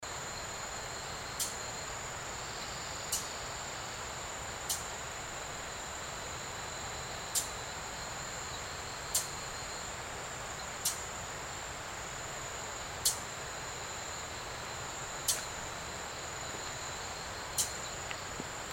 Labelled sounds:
Orange-billed Sparrow (Arremon aurantiirostris)
- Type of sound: call
- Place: Río Santiago Nature Resort, Masica, Atlántida, Honduras
- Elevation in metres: 160
- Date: 2015-10-21 15:30